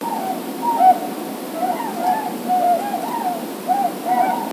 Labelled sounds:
Tundra Swan (Cygnus columbianus)
- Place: Lakeview Road, Bloomington, United States
- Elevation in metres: 260
- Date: 2023-04-04 02:30